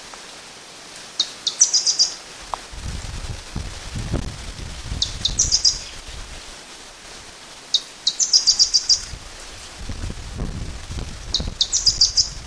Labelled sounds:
Rote Myzomela (Myzomela irianawidodoae)
- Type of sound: song
- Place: Roti Island, Indonesia
- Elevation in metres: 10
- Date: 2016-09-16 09:30